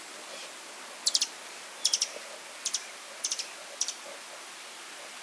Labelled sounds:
White-eared Hummingbird (Basilinna leucotis)
- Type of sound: call
- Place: Km 260 on Hwy 16 to Yecora, Sonora, Mexico
- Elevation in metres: 1700
- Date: 2015-08-15 10:40